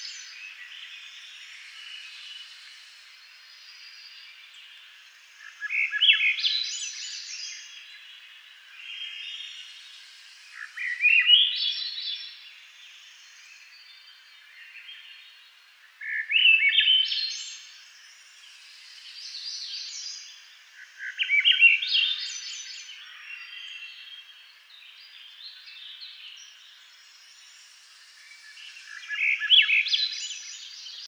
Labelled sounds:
Swainson's Thrush (Catharus ustulatus)
- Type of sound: song